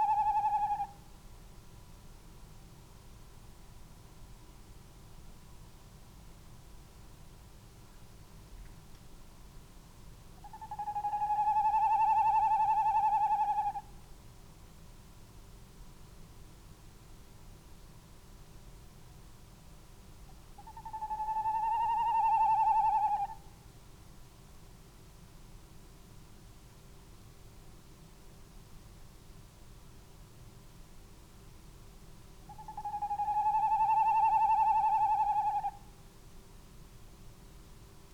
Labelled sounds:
Tawny Owl (Strix aluco)